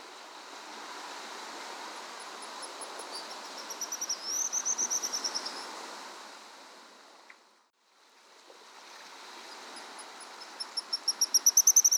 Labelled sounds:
Pigeon Guillemot (Cepphus columba)